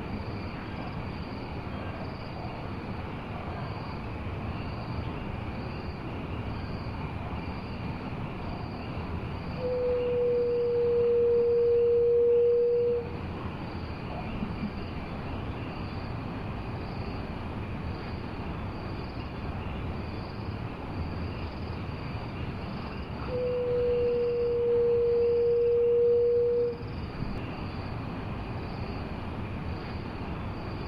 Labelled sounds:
Buff-spotted Flufftail (Sarothrura elegans)
- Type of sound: call